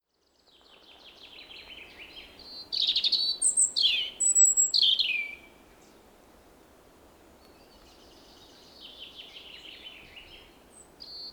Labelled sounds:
European Robin (Erithacus rubecula)
- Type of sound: song
- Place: Saint-Vallier-de-Thiey, Alpes-Maritimes, Provence-Alpes-Côte d'Azur, France
- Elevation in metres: 1100
- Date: 2015-05-09 14:30
- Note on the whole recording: In a pine tree (Pinus sylvestris)